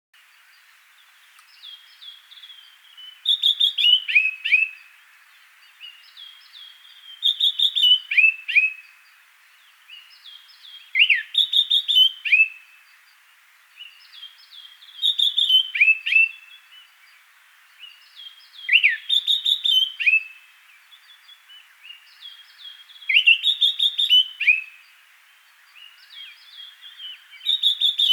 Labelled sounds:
White-browed Scrub Robin (Cercotrichas leucophrys)
- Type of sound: song
- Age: adult
- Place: Kigwambimbi, Iringa District, Tanzania
- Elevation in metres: 1600
- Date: 2023-11-08 05:21
- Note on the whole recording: Highpass filter at 1715HZ applied. Mixed deciduous / Miombo woodland. Original cut to be uploaded to MLNS archive